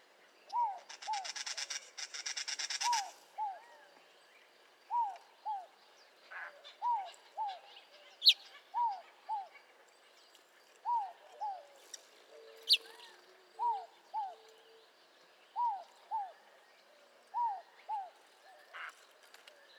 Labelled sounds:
Inca Dove (Columbina inca)